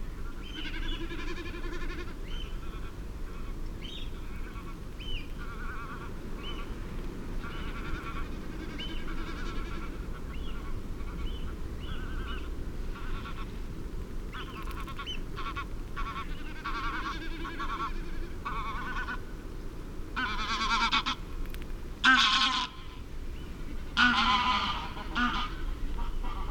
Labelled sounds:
Common Snipe (Gallinago gallinago)
- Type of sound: song